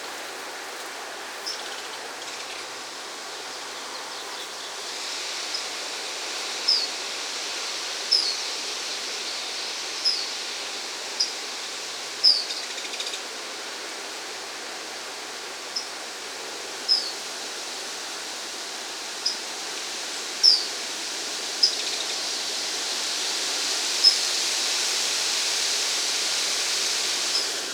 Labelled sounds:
Pine Bunting (Emberiza leucocephalos)
- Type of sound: call, flight call
- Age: juvenile
- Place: Shelekhov, Shelekhovsky District, Irkutskaya oblast', Russian Federation
- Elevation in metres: 460
- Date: 2019-06-28 12:00